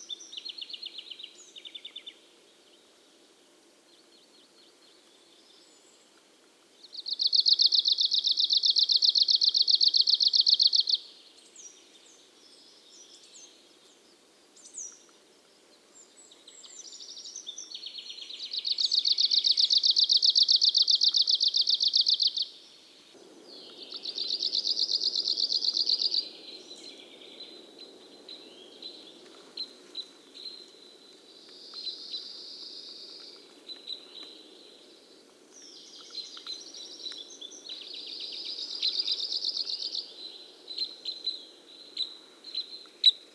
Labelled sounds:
Arctic Warbler (Phylloscopus borealis)
- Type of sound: song